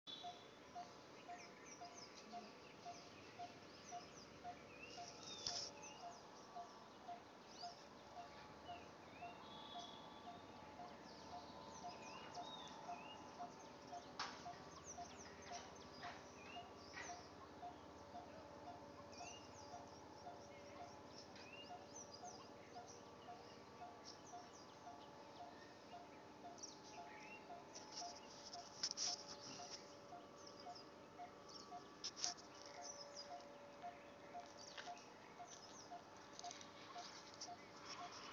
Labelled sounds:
Coppersmith Barbet (Psilopogon haemacephalus)
- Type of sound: call
- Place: Bhusawal, Jalgaon, Maharashtra, India
- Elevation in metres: 220
- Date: 2018-03-01